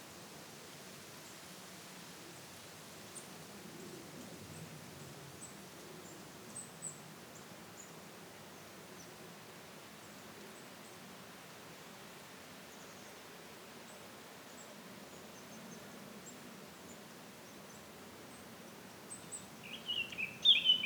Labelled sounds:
Eurasian Blackcap (Sylvia atricapilla)